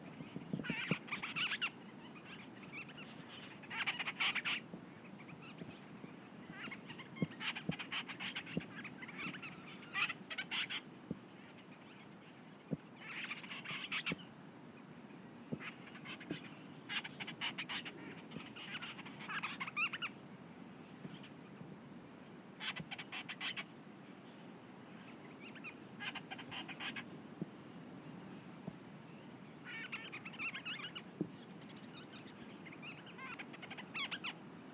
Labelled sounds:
Band-rumped Storm Petrel (Hydrobates castro)
- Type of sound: call
- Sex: male
- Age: adult
- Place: Praia, Açores, Portugal
- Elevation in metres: 10
- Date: 2019-11-30 23:30
- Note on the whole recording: A mix of breeding adult Band-rumped Storm Petrels flying over the colony at night during the cool-season breeding period